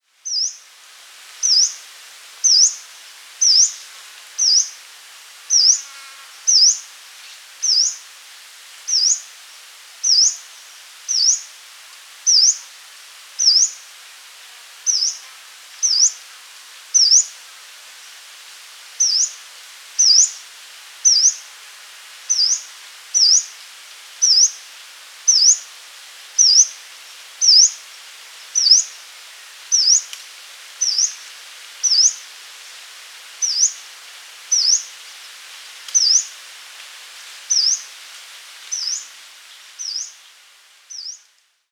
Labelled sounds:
Yellow-browed Warbler (Phylloscopus inornatus)
- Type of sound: call
- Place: Phu Chi Fah, Tambon Tap Tao, Amphoe Thoeng, Chang Wat Chiang Rai, Thailand
- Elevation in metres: 1600
- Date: 2023-12-17 14:25